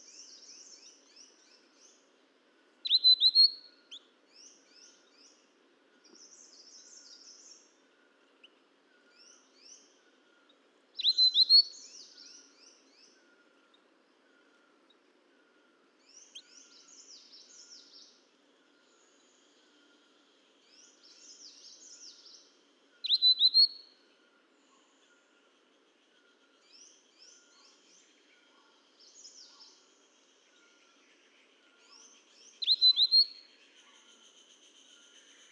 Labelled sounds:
Grey-headed Canary-flycatcher (Culicicapa ceylonensis)
- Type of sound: song